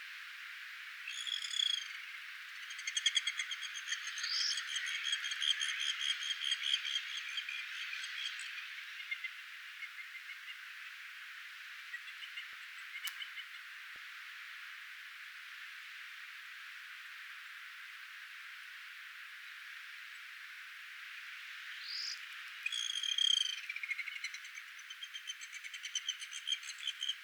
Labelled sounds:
Red-billed Tropicbird (Phaethon aethereus)
- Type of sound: flight call